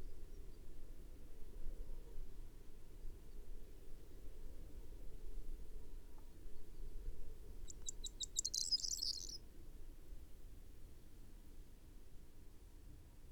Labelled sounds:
Corn Bunting (Emberiza calandra)
- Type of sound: song